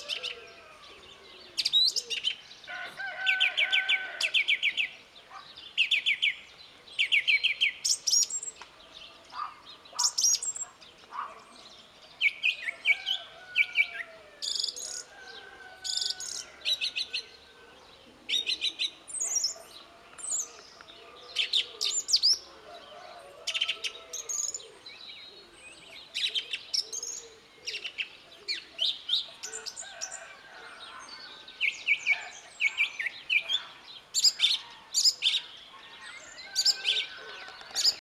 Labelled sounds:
Song Thrush (Turdus philomelos)
- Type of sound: song